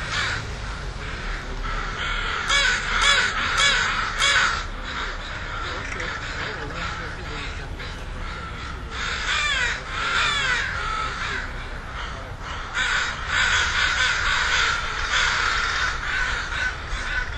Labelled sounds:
American Crow (Corvus brachyrhynchos)
- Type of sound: call